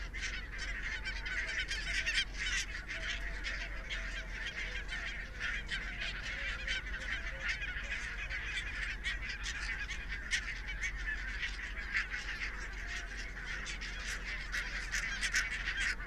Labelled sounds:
Barnacle Goose (Branta leucopsis)